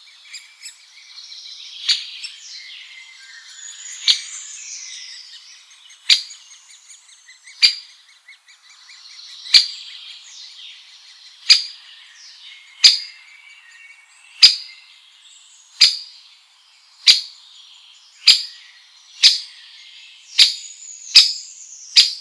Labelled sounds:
Great Spotted Woodpecker (Dendrocopos major)